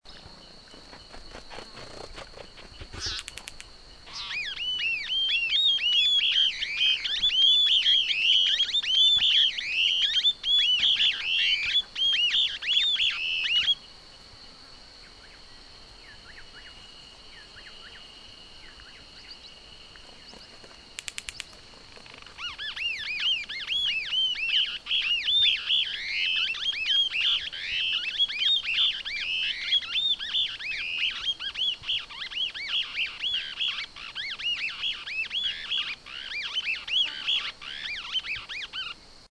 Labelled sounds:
Three-toed Jacamar (Jacamaralcyon tridactyla)
- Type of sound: song
- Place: Balbina forest, Bandeira, MG, Brazil
- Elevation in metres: 850
- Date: 2009-10-19